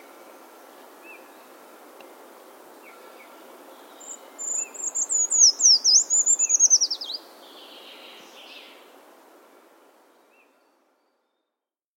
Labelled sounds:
Eurasian Treecreeper (Certhia familiaris)
- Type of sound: song